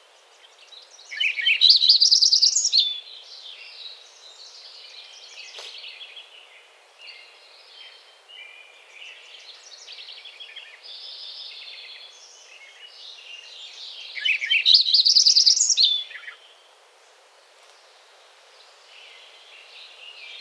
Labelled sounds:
Lincoln's Sparrow (Melospiza lincolnii)
- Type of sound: song